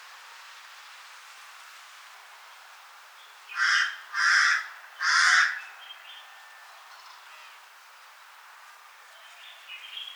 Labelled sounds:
Pied Crow (Corvus albus)
- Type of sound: call, song
- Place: Bissau, Bissau, Guinea-Bissau
- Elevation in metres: 30
- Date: 2020-01-13 07:28